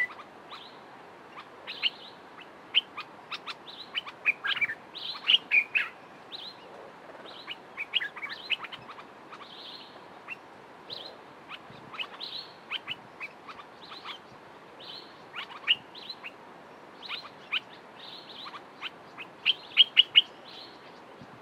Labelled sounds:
Dark-capped Bulbul (Pycnonotus tricolor)
- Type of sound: song